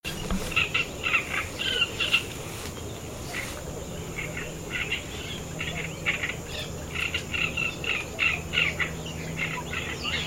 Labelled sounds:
Great Reed Warbler (Acrocephalus arundinaceus)
- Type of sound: song
- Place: Port Alfred, Western District, Eastern Cape, South Africa
- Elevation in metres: 30
- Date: 2016-02-13 07:00
- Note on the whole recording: Bird heard calling from dense coastal bush in the early morning in summer